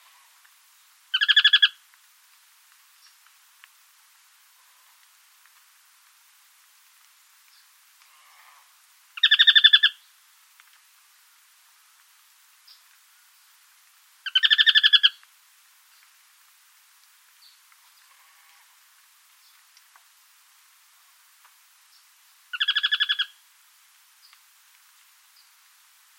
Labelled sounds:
Diademed Tapaculo (Scytalopus schulenbergi)
- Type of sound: call
- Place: Cotapata Trail (behind the petrol station), La Paz, Bolivia
- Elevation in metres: 3500
- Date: 2015-05-12 08:00